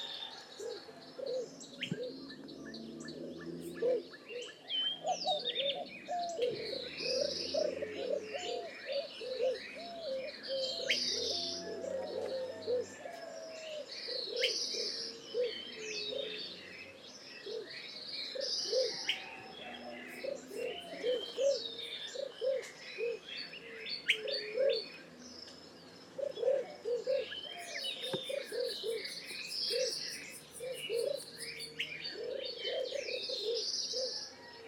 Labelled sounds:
Russet-crowned Motmot (Momotus mexicanus)